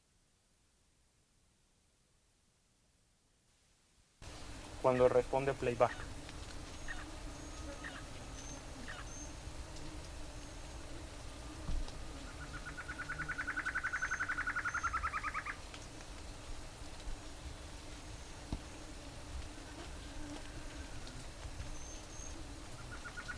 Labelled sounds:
Amazonian Antshrike (Thamnophilus amazonicus)